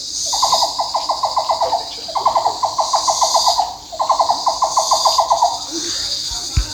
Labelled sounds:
Chinese Barbet (Psilopogon faber)
- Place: Tai Po Kau, China
- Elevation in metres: 240
- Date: 2021-04-03 16:00
- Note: Heard many times throughout our 3 hour hike in the forest